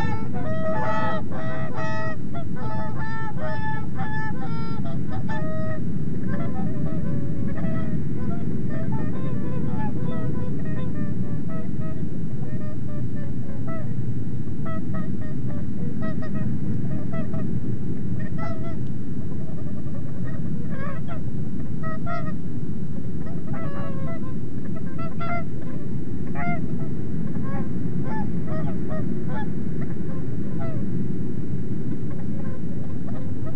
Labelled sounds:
Whooper Swan (Cygnus cygnus)
- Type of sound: nocturnal flight call